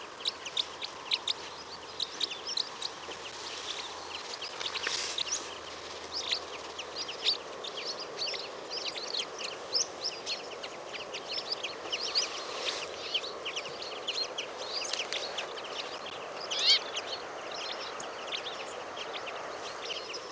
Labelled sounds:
Red Crossbill (Loxia curvirostra)
- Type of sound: flight call
- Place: Héliport CROSS Gris Nez (near Audinghen), Pas-de-Calais, Hauts-de-France, France
- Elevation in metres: 50
- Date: 2021-10-17 09:00